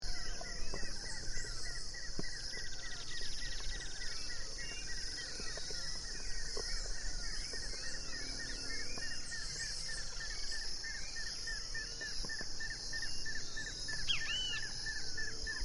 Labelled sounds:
Ash-throated Crake (Mustelirallus albicollis)
- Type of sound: call, song
- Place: Reserva Ecológica de Guapi Açu (REGUA), RJ, Brazil
- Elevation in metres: 30
- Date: 2011-11-21 18:07
- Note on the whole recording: Dying and mournful whinny sounds from a fairly distant bird. Recorded from the footpaths around the large wetlands near the lodge